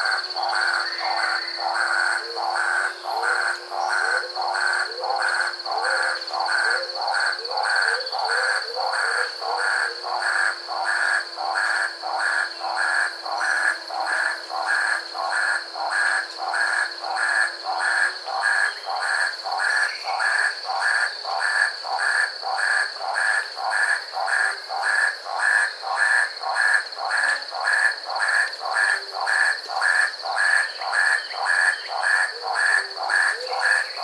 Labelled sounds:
White-striped Forest Rail (Rallicula leucospila)
- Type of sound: song